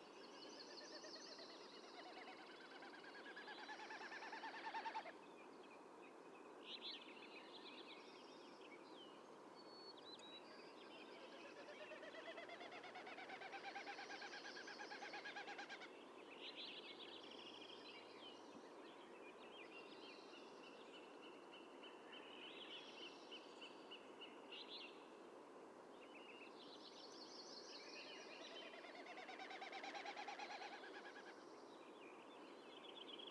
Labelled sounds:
Wilson's Snipe (Gallinago delicata)
- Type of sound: song